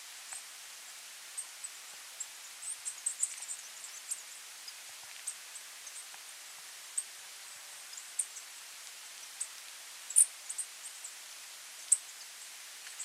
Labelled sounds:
White-browed Conebill (Conirostrum ferrugineiventre)